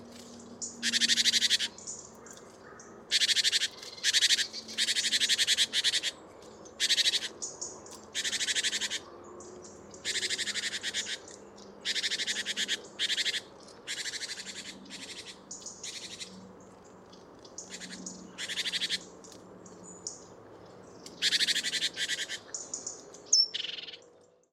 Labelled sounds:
Great Tit (Parus major)